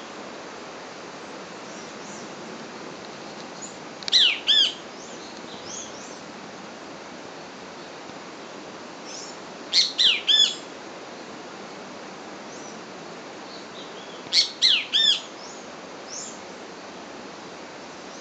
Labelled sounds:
Great Kiskadee (Pitangus sulphuratus)
- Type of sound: song